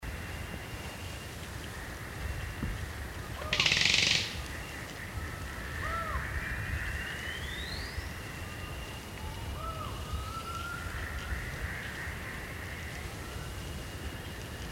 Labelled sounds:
Sickle-winged Guan (Chamaepetes goudotii)
- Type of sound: wing rattle
- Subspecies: sanctaemarthae
- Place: Magdalena: San Lorenzo ridge, Sierra Nevada de Santa Marta, Colombia
- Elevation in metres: 2220
- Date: 2007-02-07 05:50
- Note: Humid forest. Krabbe (2008) cut 3. Tape reference: A 140